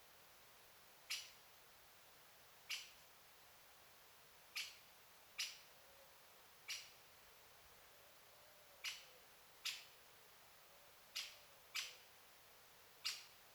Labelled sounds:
Great Spotted Woodpecker (Dendrocopos major)